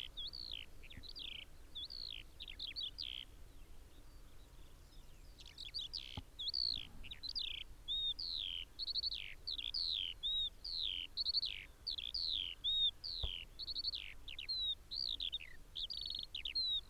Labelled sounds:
Eurasian Skylark (Alauda arvensis)
- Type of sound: song